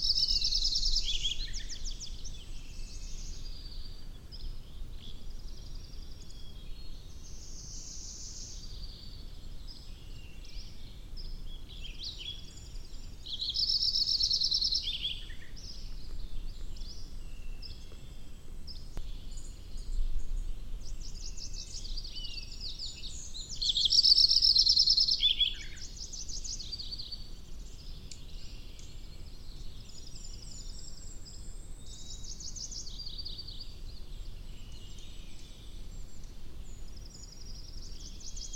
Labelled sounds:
Lincoln's Sparrow (Melospiza lincolnii)
- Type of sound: song